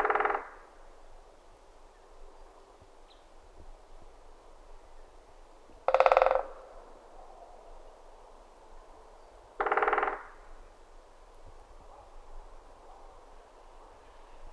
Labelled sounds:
Great Spotted Woodpecker (Dendrocopos major)
- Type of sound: drumming